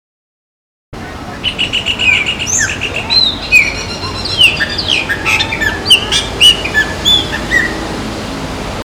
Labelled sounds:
Chopi Blackbird (Gnorimopsar chopi)
- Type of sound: song
- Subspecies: chopi
- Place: Jandira, São Paulo, Brazil
- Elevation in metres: 750
- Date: 2014-08-10 16:30